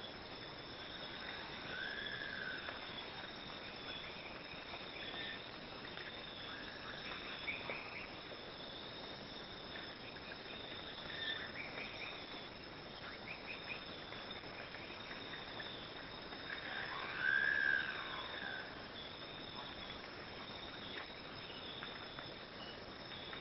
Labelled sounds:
Wattled Guan (Aburria aburri)
- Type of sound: call